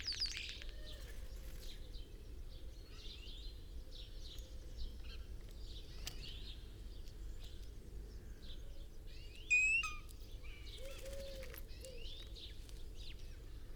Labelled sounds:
Common Starling (Sturnus vulgaris)